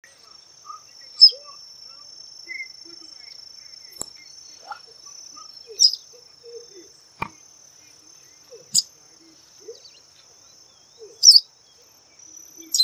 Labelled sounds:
Pearly-bellied Seedeater (Sporophila pileata)
- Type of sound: song
- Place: Piscicultura - Goiânia, Goiânia, Goiás, Brazil
- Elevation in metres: 700
- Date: 2017-12-22 08:22